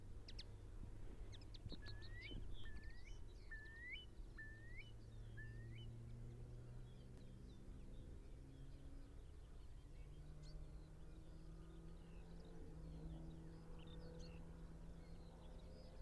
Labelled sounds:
Eurasian Curlew (Numenius arquata)
- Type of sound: call, flight call
- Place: Ryedale District (near West Heslerton), North Yorkshire, England, United Kingdom
- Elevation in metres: 170
- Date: 2017-04-09 08:25
- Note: Curlew call ... not filtered ... parabolic ... background noise